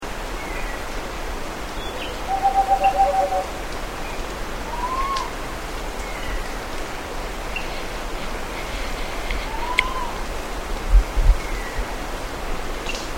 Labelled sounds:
White-throated Screech Owl (Megascops albogularis)
- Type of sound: duet, song
- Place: Chojña Khota, first lower camp; near Inquisivi, La Paz, Bolivia
- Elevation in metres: 3100
- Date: 1993-11-25 19:05
- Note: Sang while moving around. At dusk. Not fully dark yet. Forest edge